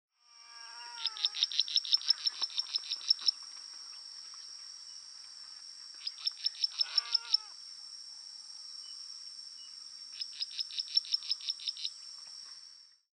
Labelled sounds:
Black-chested Prinia (Prinia flavicans)
- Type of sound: song
- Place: Omaruru area east, Namibia
- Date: 2016-11-11 12:00